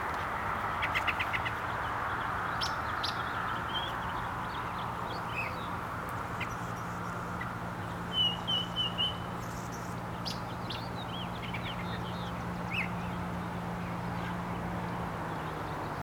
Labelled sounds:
Yellow-breasted Chat (Icteria virens)
- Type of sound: song
- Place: Sunnyvale, Santa Clara County, California, United States
- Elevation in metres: 0
- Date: 2016-05-04 08:00
- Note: Passage migrant; on an excellent day for migrants in the south San Francisco Bay ahead of an incoming storm